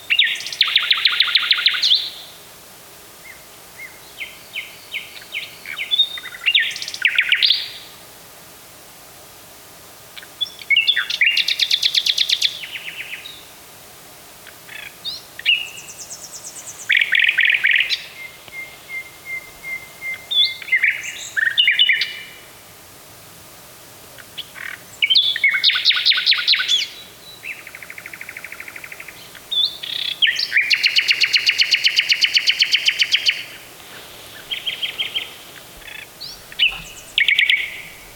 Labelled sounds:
Common Nightingale (Luscinia megarhynchos)
- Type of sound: song